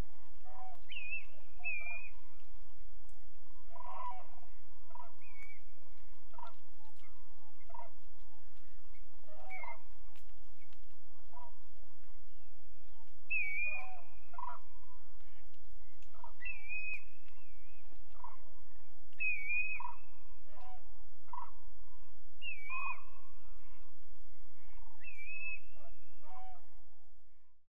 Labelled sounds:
Grey Plover (Pluvialis squatarola)
- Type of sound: call